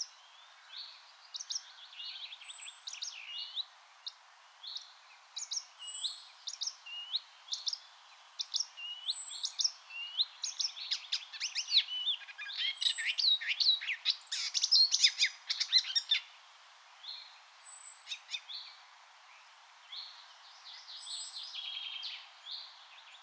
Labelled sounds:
Icterine Warbler (Hippolais icterina)
- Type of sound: song